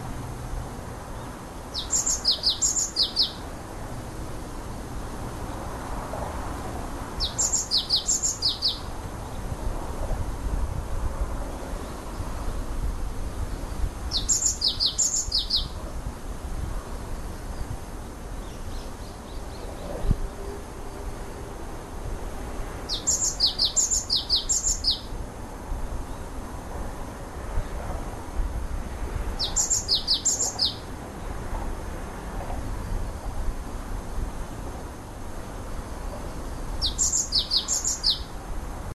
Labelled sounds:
Japanese Tit (Parus minor)
- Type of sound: song